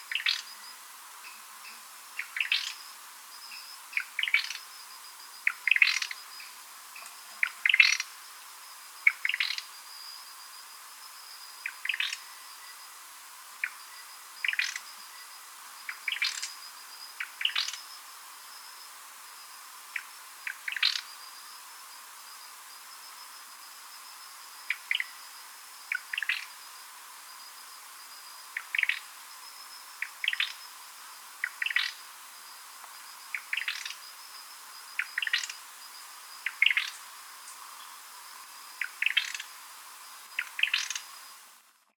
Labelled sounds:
Grey-breasted Wood Wren (Henicorhina leucophrys)
- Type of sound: call